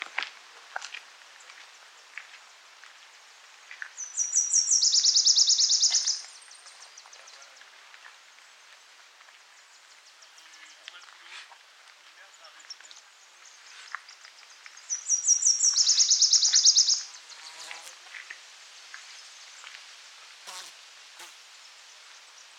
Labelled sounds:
Nashville Warbler (Leiothlypis ruficapilla)
- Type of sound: song
- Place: La Haute-Gaspésie (near Sainte-Anne-des-Monts--Tourelle), Gaspésie--Îles-de-la-Madeleine, Québec, Canada
- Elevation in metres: 200
- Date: 2023-06-17 10:30